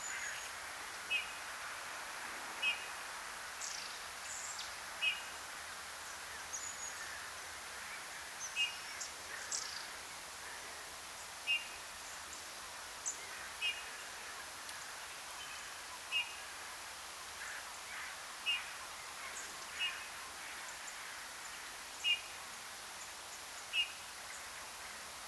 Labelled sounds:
Eurasian Bullfinch (Pyrrhula pyrrhula)
- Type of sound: call